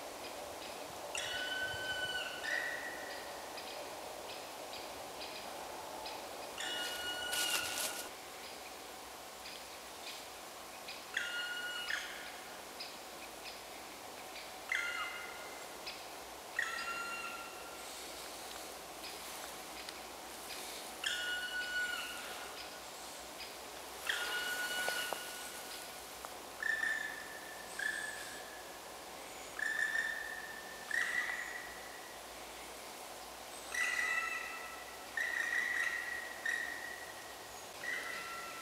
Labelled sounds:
Black Woodpecker (Dryocopus martius)
- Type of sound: call